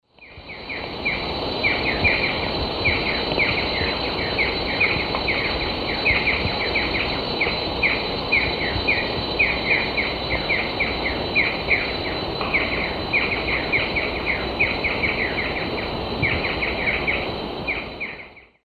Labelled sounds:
Plain Antvireo (Dysithamnus mentalis)
- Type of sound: alarm call
- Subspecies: napensis
- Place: Napo: 3 km NW Guagua Sumaco, Ecuador
- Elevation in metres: 1260
- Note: Moore et al. 2013: Bird Sounds of Ecuador DVD. 2 birds, the closest a female